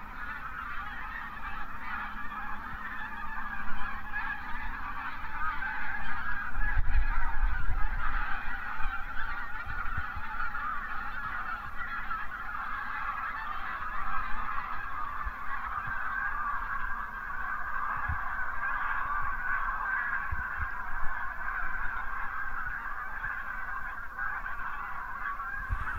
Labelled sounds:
Tundra Bean Goose (Anser serrirostris)